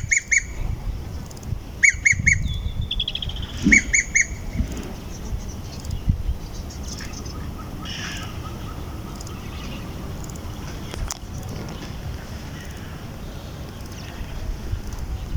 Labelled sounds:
Dark Chanting Goshawk (Melierax metabates)